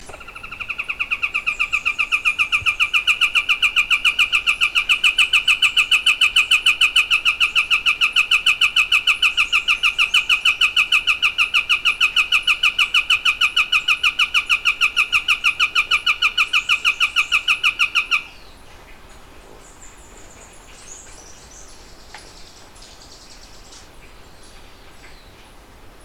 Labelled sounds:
Narino Tapaculo (Scytalopus vicinior)
- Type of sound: song
- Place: Paz de las Aves, Pichincha, Ecuador
- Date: 2006-02-24 08:00
- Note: ID certainty 100%. (Archiv. tape 194 side B track 27 seq. A)